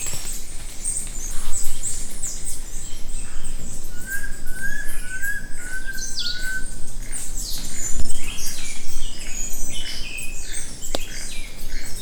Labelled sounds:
Fasciated Antshrike (Cymbilaimus lineatus)
- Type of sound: song